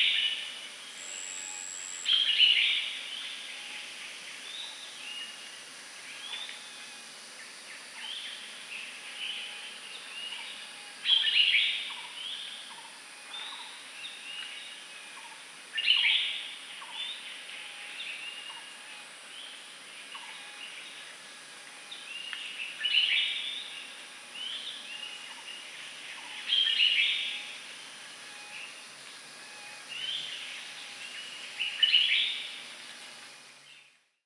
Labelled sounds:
Ashy Bulbul (Hemixos flavala)
- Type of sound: song